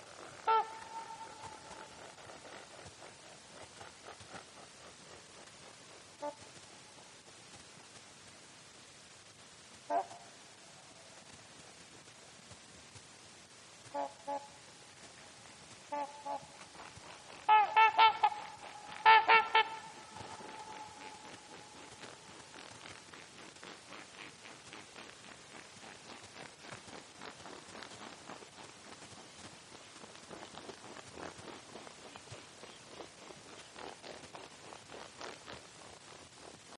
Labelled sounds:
Trumpeter Swan (Cygnus buccinator)
- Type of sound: flight call